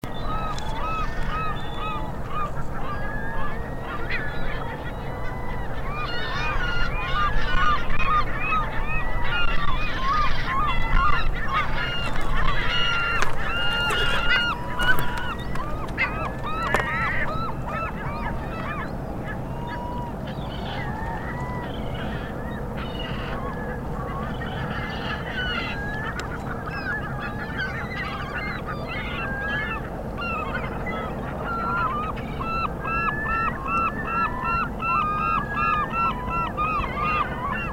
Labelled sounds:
Glaucous-winged Gull (Larus glaucescens)
- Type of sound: call
- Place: Rocky Point Bird Observatory, Metchosin, Vancouver Island, BC, Canada
- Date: 2012-08-16 06:26